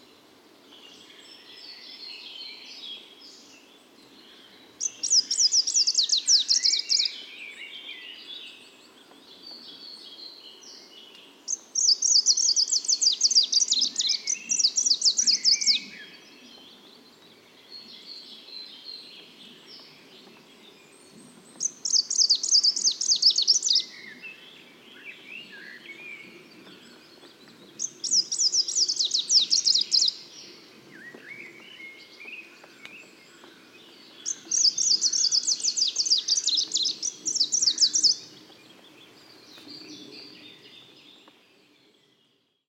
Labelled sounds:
Greenish Warbler (Phylloscopus trochiloides)
- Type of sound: song